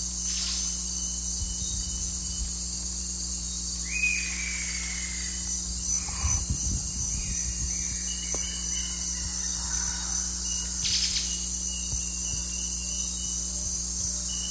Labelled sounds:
Curve-billed Scythebill (Campylorhamphus procurvoides)